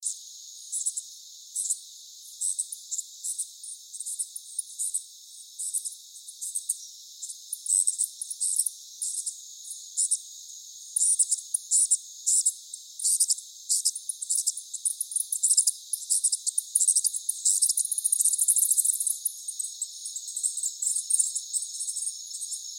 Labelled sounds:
Turquoise Tanager (Tangara mexicana)
- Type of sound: call, flight call
- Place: Quebrada Upaquihua, San Martin dept., Peru
- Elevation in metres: 260
- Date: 2015-07-27 15:00
- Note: calls from flock, flight calls at end as flock flew off